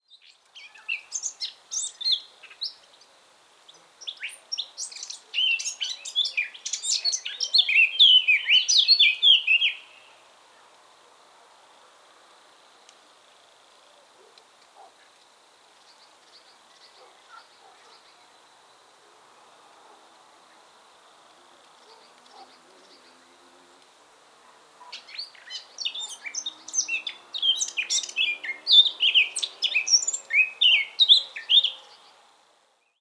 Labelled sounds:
Eurasian Blackcap (Sylvia atricapilla)
- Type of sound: song
- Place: Souel, Tarn, Occitanie, France
- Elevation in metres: 260
- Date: 2017-03-26 19:35
- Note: Also Nemobius sylvestris cricket in the background. High-pass filter (1500Hz, 6dB)